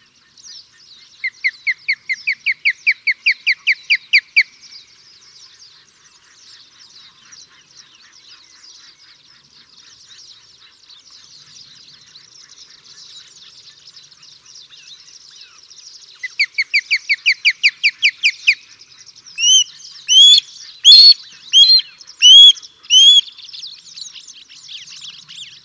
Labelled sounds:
Western Osprey (Pandion haliaetus)
- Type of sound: allarmcall